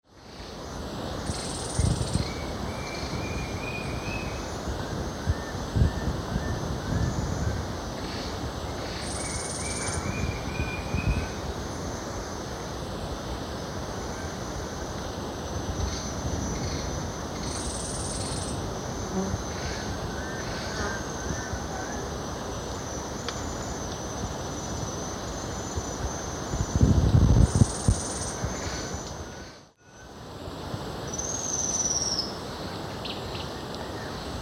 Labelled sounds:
Foothill Stipplethroat (Epinecrophylla spodionota)
- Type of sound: call, song
- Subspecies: spodionota
- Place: Morona-Santiago: e-slope Cord. de Cutucú: Uuntsuants, Ecuador
- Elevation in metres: 650
- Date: 2002-01-20 12:30